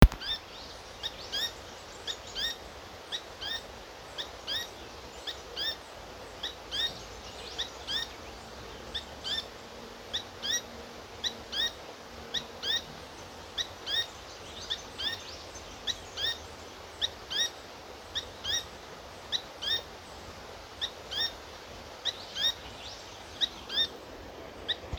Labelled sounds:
Apurimac Spinetail (Synallaxis courseni)
- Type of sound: song
- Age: adult
- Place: Tamburco (near Abancay), Abancay Province, Apurimac, Peru
- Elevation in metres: 3000
- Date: 2021-11-27 11:00